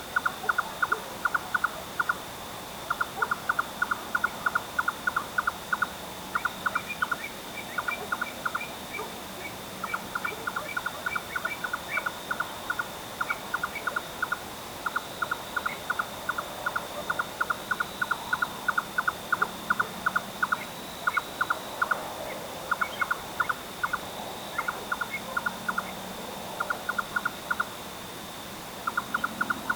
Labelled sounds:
Red-necked Nightjar (Caprimulgus ruficollis)
- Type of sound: song